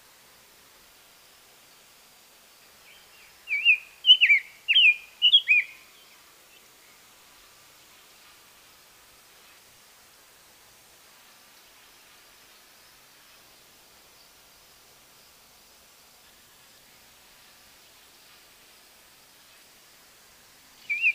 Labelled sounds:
Summer Tanager (Piranga rubra)
- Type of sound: song